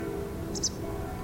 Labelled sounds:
White Wagtail (Motacilla alba)
- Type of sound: flight call
- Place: Tessenderlo, Limburg, Vlaanderen, Belgium
- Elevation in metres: 30
- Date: 2017-10-08